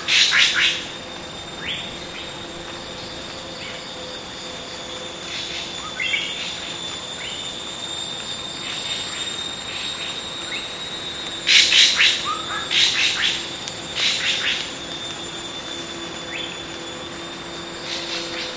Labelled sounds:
Greater Racket-tailed Drongo (Dicrurus paradiseus)
- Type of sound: call